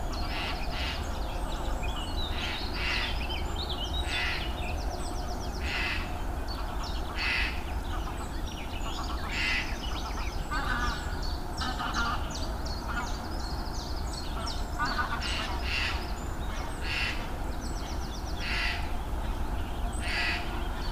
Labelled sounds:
Eurasian Jay (Garrulus glandarius)
- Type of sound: call
- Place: Linden, Cuijk, Noord-Brabant, Netherlands
- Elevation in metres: 10
- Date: 2021-04-29 06:42